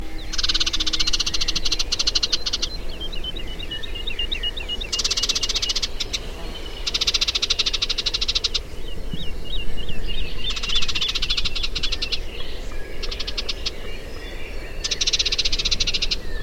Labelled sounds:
Melodious Warbler (Hippolais polyglotta)
- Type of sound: alarm call, car noise
- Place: Trévillach, Pyrénées-Orientales, Occitanie, France
- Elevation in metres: 600
- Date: 2017-05-27 09:30